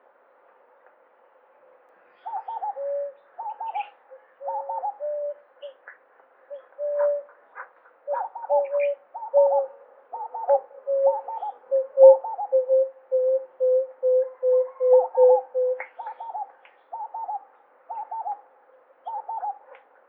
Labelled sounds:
Black-billed Wood Dove (Turtur abyssinicus)
- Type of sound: song
- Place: Bolola, Cacheu, Guinea-Bissau
- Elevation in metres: 10
- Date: 2020-01-21 07:20